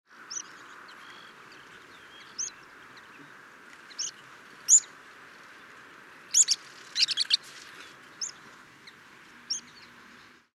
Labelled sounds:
Water Pipit (Anthus spinoletta)
- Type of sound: flight call
- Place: Le Monêtier-les-Bains, Hautes-Alpes, Provence-Alpes-Côte d'Azur, France
- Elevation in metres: 2100
- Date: 2011-05-19